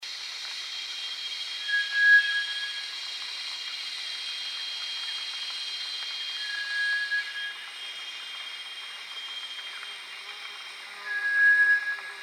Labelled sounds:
Cinereous Tinamou (Crypturellus cinereus)
- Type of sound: song
- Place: Cristalino Jungle Lodge, MT, Brazil
- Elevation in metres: 260
- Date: 2000-09-16 12:00